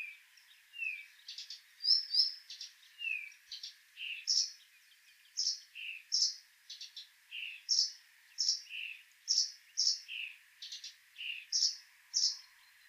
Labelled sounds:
Blyth's Reed Warbler (Acrocephalus dumetorum)
- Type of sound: song